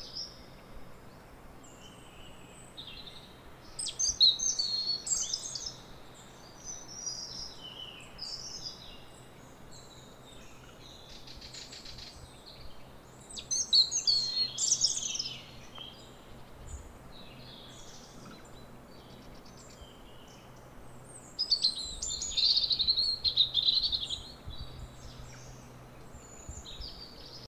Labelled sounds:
European Robin (Erithacus rubecula)
- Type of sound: song